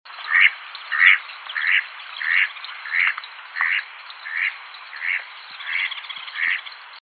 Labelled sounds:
Meller's Duck (Anas melleri)
- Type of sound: flight call
- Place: Ranomafana National Park, Amboditanimana, Madagascar
- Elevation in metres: 1200
- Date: 2012-11-14